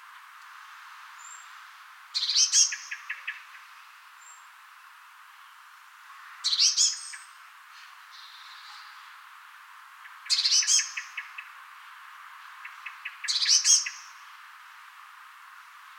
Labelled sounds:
Eurasian Blue Tit (Cyanistes caeruleus)
- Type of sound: call